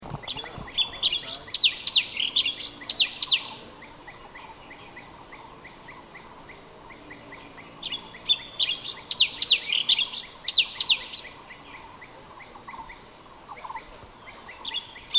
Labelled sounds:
Orange-bellied Leafbird (Chloropsis hardwickii)
- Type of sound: song
- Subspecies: malayana
- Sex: male
- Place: Bukit Fraser, border of Pahang and Selangor, Malaysia
- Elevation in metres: 1280
- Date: 2010-03-11 10:00